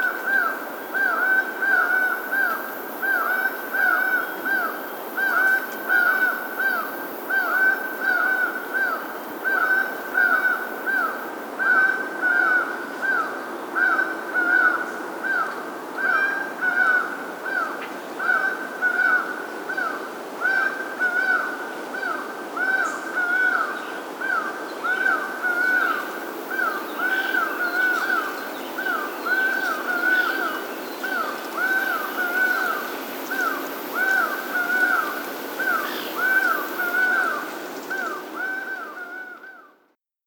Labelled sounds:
Laughing Falcon (Herpetotheres cachinnans)
- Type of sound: song